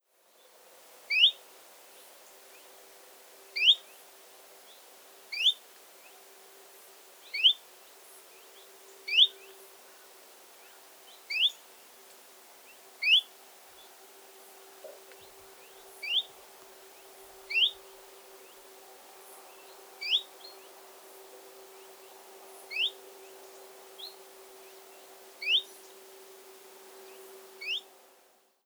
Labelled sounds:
Common Chiffchaff (Phylloscopus collybita)
- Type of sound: call
- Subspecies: abietinus
- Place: Salu (Saaremaa), Saaremaa Parish, Saare maakond, Estonia
- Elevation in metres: 10
- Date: 2020-08-14 06:30
- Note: Hyit-calls. Hpf, noise reduction